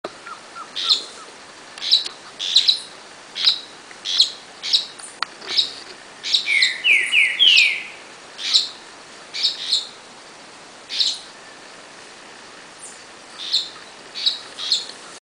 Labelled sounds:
Dusky-tailed Antbird (Drymophila malura)
- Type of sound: call
- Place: Santa Bárbara - MG. Caraça, Brazil
- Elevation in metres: 1100
- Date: 2008-10-11 09:00